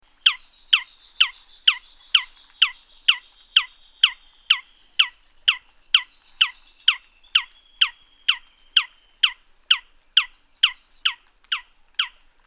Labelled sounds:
Ampay Tapaculo (Scytalopus whitneyi)
- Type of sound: song
- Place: Bosque Ampay, Apurimac, Peru
- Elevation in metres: 3500
- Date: 2011-03-26 10:50
- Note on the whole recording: natural vocalization; this bird was countersinging (I think) with a distant bird singing the same song type. The more modulated song type (i.e., XC33861), was not heard